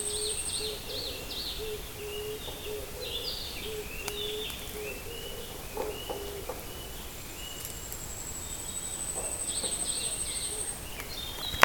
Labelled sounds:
Asian Stubtail (Urosphena squameiceps)
- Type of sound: song